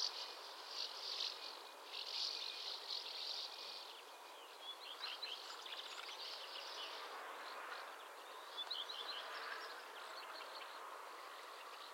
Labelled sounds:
Common House Martin (Delichon urbicum)